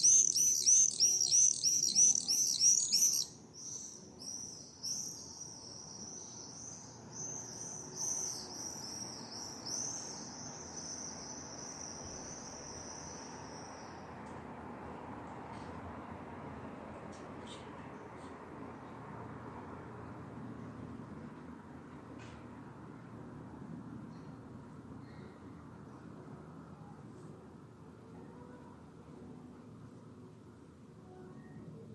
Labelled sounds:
Common Swift (Apus apus)
- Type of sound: duet